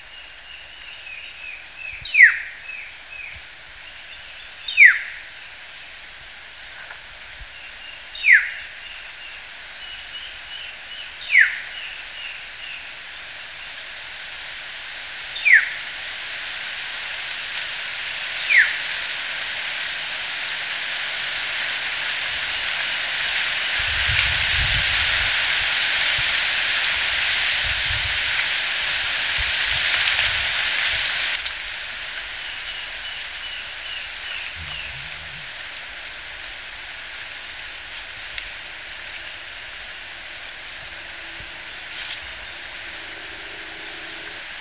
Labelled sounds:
Cayenne Jay (Cyanocorax cayanus)
- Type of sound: call